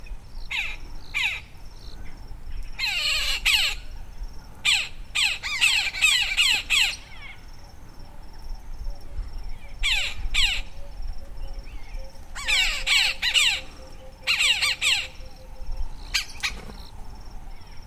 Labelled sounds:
Black-lored Babbler (Turdoides sharpei)
- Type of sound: call
- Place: Manyoni, Singida, Tanzania
- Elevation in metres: 1400
- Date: 2014-07-27 08:30
- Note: Several birds calling